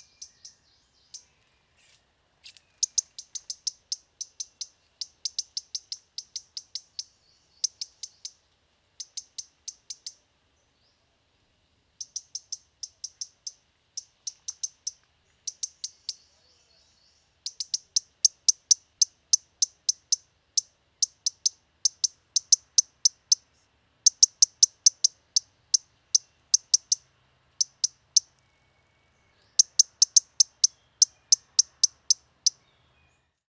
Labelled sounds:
Slaty-blue Flycatcher (Ficedula tricolor)
- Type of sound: call